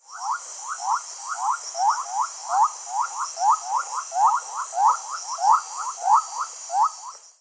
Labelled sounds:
Mexican White-lipped Frog (Leptodactylus fragilis)
- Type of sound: advertisement call
- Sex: male
- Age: adult
- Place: Xuxcab, Tekom Municipality, Yucatan, Mexico
- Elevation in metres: 30
- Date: 2017-06-26 20:18